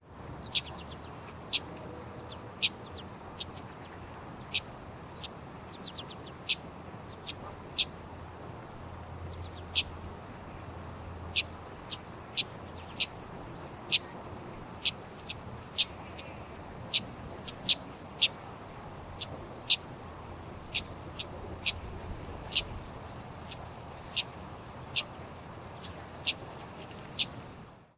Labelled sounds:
Common Yellowthroat (Geothlypis trichas)
- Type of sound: call
- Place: Powderhorn Park, Minneapolis, Hennepin, Minnesota, United States
- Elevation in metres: 250
- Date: 2010-09-14 13:25
- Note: Calling from thick shoreline vegetation